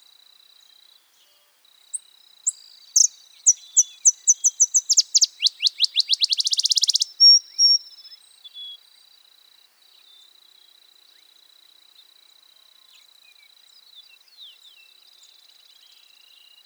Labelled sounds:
Botteri's Sparrow (Peucaea botterii)
- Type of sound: song